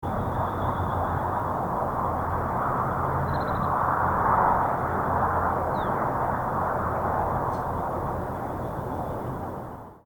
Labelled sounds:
Snow Bunting (Plectrophenax nivalis)
- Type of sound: nocturnal flight call
- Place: Pihlajamäki, Helsinki, Uusimaa, Finland
- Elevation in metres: 40
- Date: 2021-03-26 20:32
- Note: The traffic noise is still loud in the evening at this time